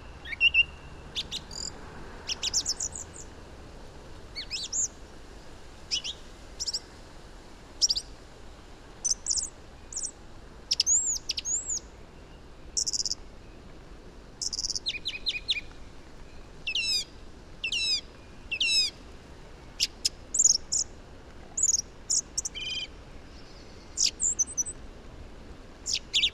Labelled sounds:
Song Thrush (Turdus philomelos)
- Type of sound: song